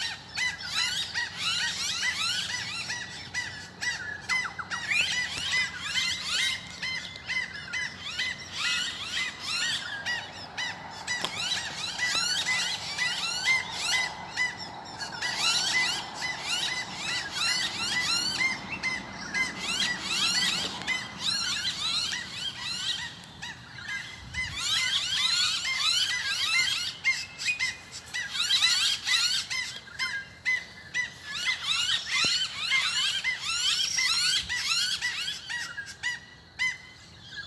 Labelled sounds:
Blue-faced Honeyeater (Entomyzon cyanotis)
- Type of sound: call